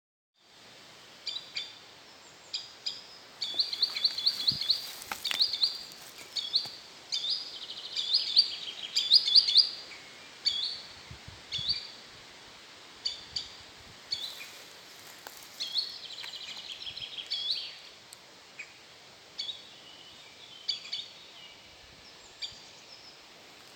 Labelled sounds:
Green Sandpiper (Tringa ochropus)
- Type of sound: alarm call
- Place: Gmina Przysucha, przysuski, mazowieckie, Poland
- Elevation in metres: 300
- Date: 2019-05-26 18:30